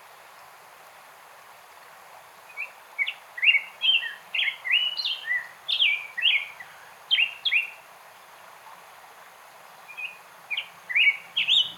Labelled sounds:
Black-headed Grosbeak (Pheucticus melanocephalus)